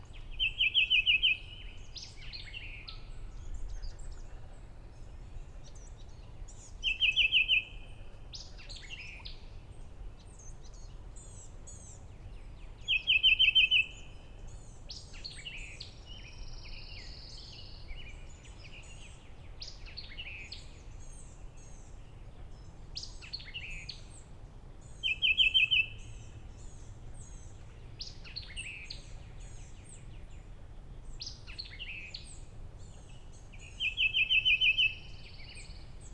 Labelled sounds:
Tufted Titmouse (Baeolophus bicolor)
- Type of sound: song
- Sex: male
- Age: adult
- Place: Blackwell Swamp, WNWR, Madison County, Alabama, United States
- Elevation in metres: 170
- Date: 2024-04-14 10:30
- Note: Male titmouse singing from oak tree on shore of swamp